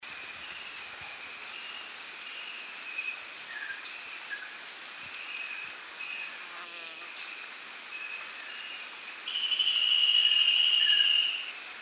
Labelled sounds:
Great-billed Hermit (Phaethornis malaris)
- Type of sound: flight call
- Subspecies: margarettae
- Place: Estação Ecológica de Murici, Murici, Alagoas, Brazil
- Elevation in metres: 590
- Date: 2007-04-19 13:41
- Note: DCB 577-6a